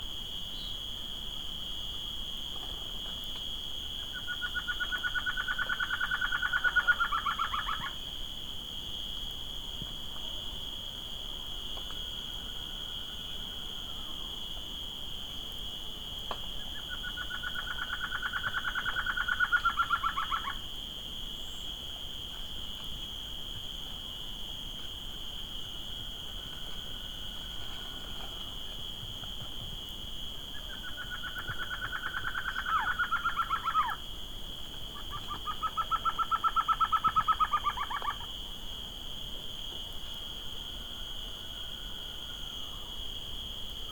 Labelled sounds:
Amazonian Antshrike (Thamnophilus amazonicus)
- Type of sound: song
- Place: Tabajos tracks, Sao Gabriel da Cachoeira, Amazonas, Brazil
- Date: 2006-07-24 07:30
- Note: ID certainty 100%. (Archiv. tape 393 side B track 40 seq. A)